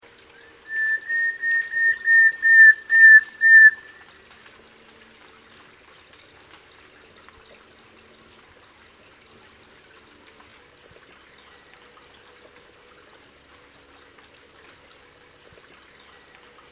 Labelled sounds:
Streak-chested Antpitta (Hylopezus perspicillatus)
- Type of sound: song
- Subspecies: periophthalmicus
- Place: Playa de Oro, Esmeraldas, Ecuador
- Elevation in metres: 250
- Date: 2010-07-14 07:00